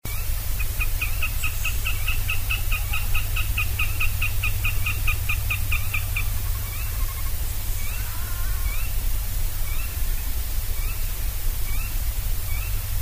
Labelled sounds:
Wilson's Snipe (Gallinago delicata)
- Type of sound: call, song, winnowing
- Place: Foam Lake No. 276 (near Margo), Division No. 10, Saskatchewan, Canada
- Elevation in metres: 550
- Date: 2013-06-10 03:00